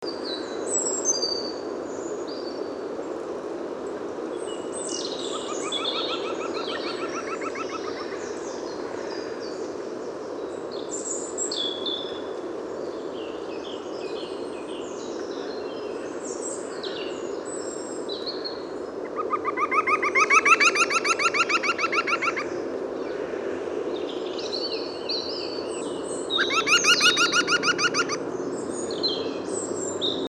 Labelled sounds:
European Green Woodpecker (Picus viridis)
- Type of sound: call
- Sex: female
- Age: adult
- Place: Bois de Vincennes, Paris, Île-de-France, France
- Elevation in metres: 60
- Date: 2020-03-08 09:30